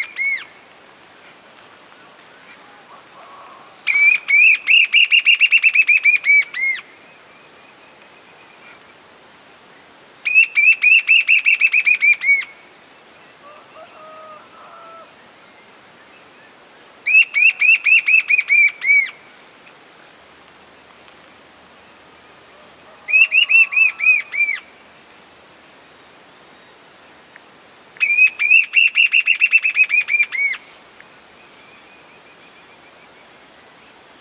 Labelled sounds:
Narrow-billed Woodcreeper (Lepidocolaptes angustirostris)
- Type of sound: song